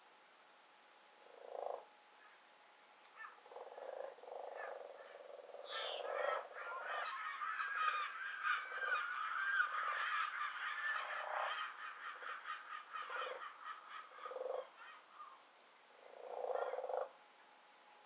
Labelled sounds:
Redwing (Turdus iliacus)
- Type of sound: aberrant, flight call, nocturnal flight call
- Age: adult
- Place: Ida Gerhard, Netherlands
- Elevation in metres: 10
- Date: 2021-04-18 05:11
- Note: with a very low 2nd frequency band